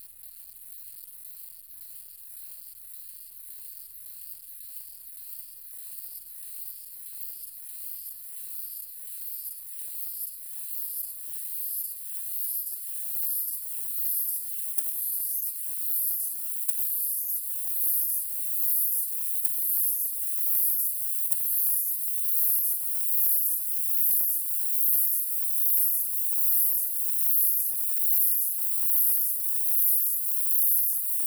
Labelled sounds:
Stripe-winged Grasshopper (Stenobothrus lineatus)
- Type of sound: courtship song